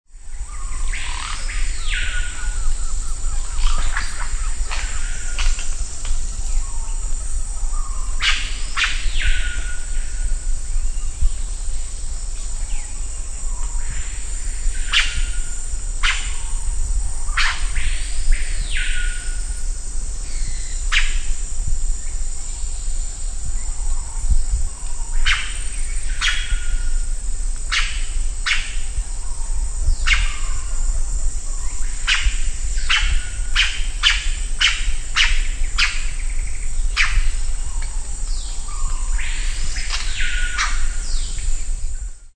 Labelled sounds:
Red-rumped Cacique (Cacicus haemorrhous)
- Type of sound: call
- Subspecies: haemorrhous
- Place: ACTS, Loreto, Peru
- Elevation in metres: 120
- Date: 2010-06-14 9:20
- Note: At least 3 birds present